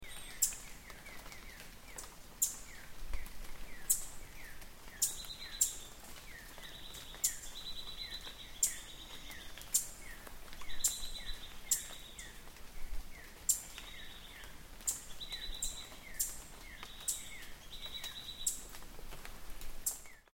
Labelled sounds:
Tepui Whitestart (Myioborus castaneocapilla)
- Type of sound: call
- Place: La Escalera, Sierra de Lema, Bolívar, Venezuela
- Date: 2008-08-14